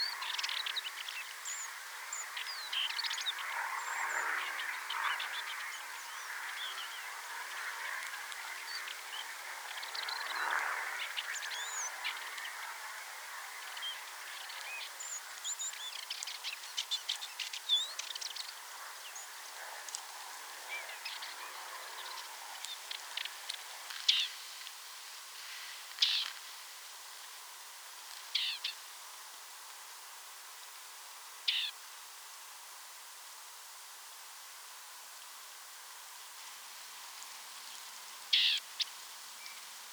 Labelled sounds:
Dartford Warbler (Curruca undata)